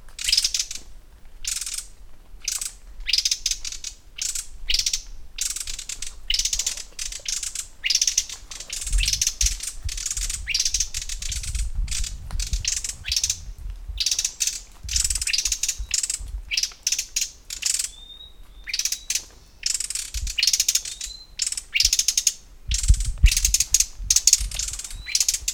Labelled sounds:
Grey-breasted Wood Wren (Henicorhina leucophrys)